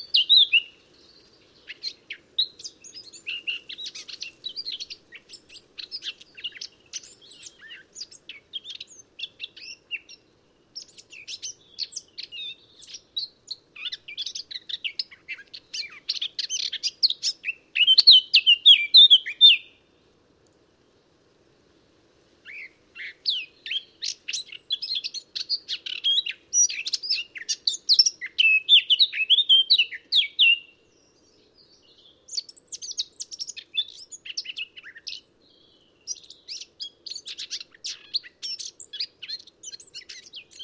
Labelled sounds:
Eurasian Blackcap (Sylvia atricapilla)
- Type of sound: song